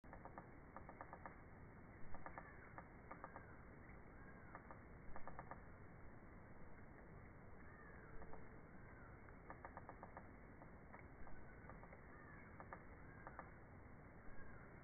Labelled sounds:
Scarlet-backed Woodpecker (Veniliornis callonotus)
- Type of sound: drumming
- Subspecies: major
- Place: Loja, Ecuador
- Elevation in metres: 480
- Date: 2014-04-22 09:00